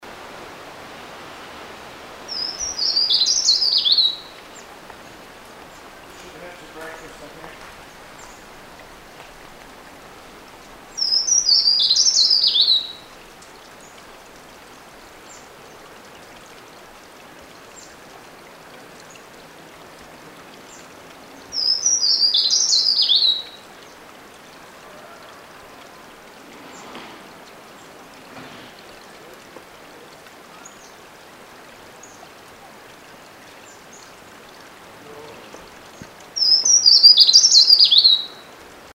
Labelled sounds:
Scaly-breasted Cupwing (Pnoepyga albiventer)
- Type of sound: song
- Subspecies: albiventer
- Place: Trongsa, Trongsa, Bhutan
- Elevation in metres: 2200
- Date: 2012-11-14 10:30
- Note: Bird in thick slope understory behind the hotel